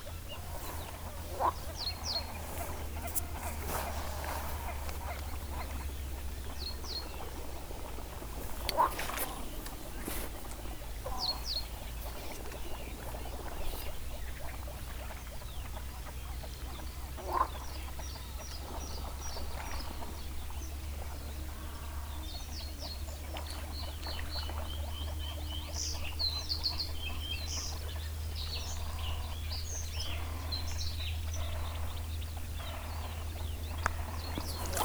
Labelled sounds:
Common Reed Bunting (Emberiza schoeniclus)
- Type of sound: song